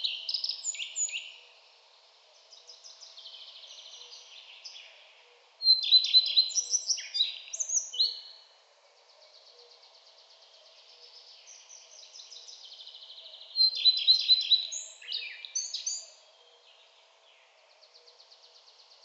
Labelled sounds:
Common Redstart (Phoenicurus phoenicurus)
- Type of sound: song